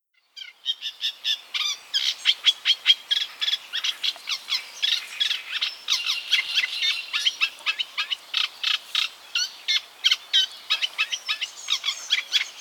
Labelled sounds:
Eurasian Reed Warbler (Acrocephalus scirpaceus)
- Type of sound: song
- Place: Lido Campanello - Lido Ronchi, Verona, Veneto, Italy
- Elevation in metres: 70
- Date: 2008-05-24 06:00